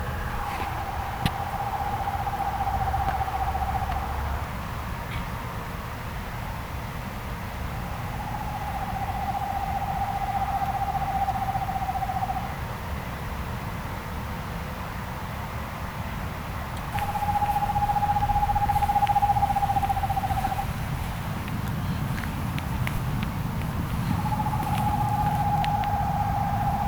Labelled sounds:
Eastern Screech Owl (Megascops asio)
- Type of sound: song
- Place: Newton, Middlesex County, Massachusetts, United States
- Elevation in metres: 10
- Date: 2021-03-30 22:45